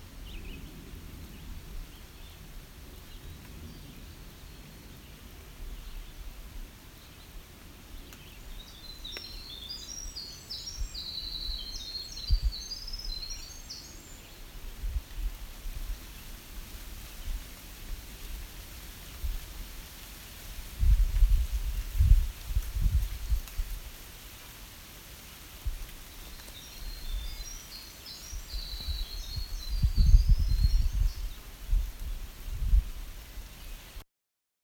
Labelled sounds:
Winter Wren (Troglodytes hiemalis)
- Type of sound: song